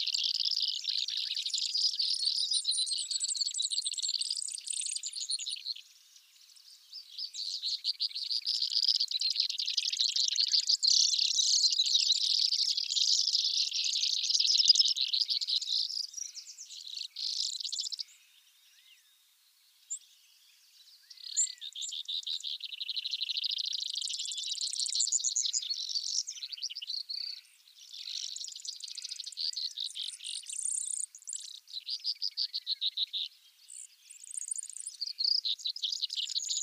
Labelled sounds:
Brewer's Sparrow (Spizella breweri)